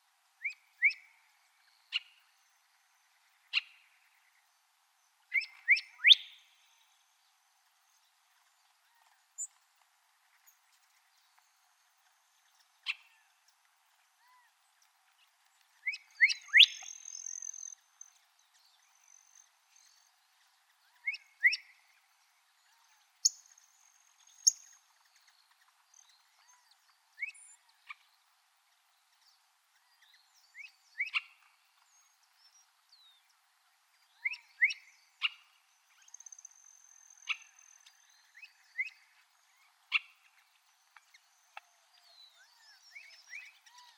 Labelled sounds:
Bullock's Oriole (Icterus bullockii)
- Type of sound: call